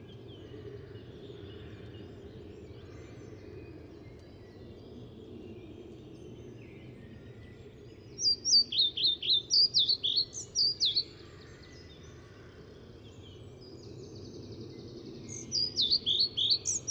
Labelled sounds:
European Pied Flycatcher (Ficedula hypoleuca)